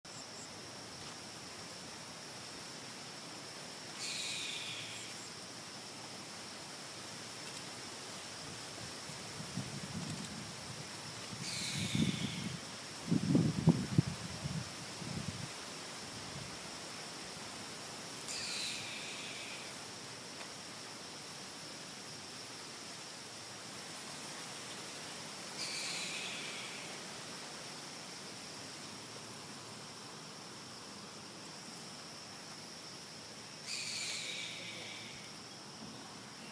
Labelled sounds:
Indian Pitta (Pitta brachyura)
- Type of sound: alarm call, possibly
- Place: Bangladesh Gazipur, Dhaka Division, Bangladesh
- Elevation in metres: 2
- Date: 2009-06-13 09:00